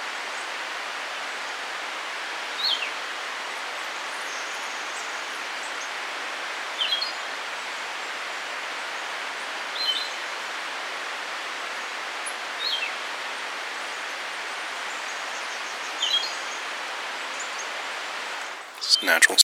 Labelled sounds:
Andean Solitaire (Myadestes ralloides)
- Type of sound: song